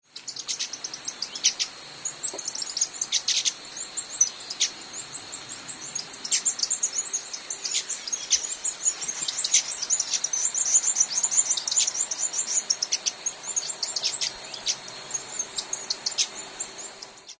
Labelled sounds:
Fork-tailed Flycatcher (Tyrannus savana)
- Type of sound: begging call
- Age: juvenile
- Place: Reserva Natural Cauquitá, Colombia
- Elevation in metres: 1100
- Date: 2019-02-16 13:00